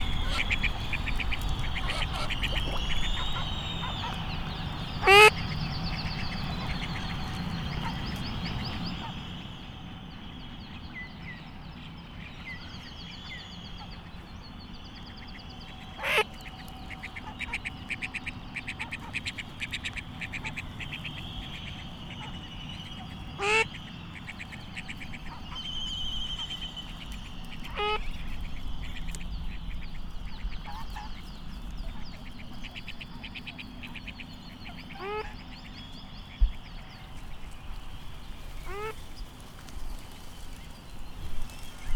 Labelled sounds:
Laysan Duck (Anas laysanensis)
- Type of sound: call
- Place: Brackish Seep, Sand Island, Midway Atoll, United States
- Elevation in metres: 10
- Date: 2022-05-08 10:00